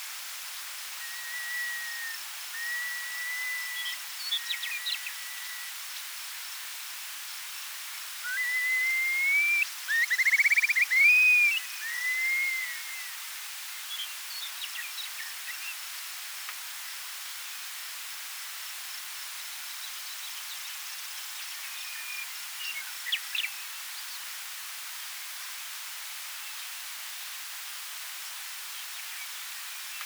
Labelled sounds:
Long-billed Curlew (Numenius americanus)